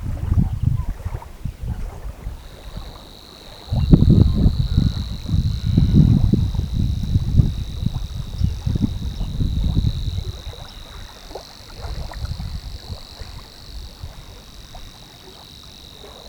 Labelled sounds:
Savi's Warbler (Locustella luscinioides)
- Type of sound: song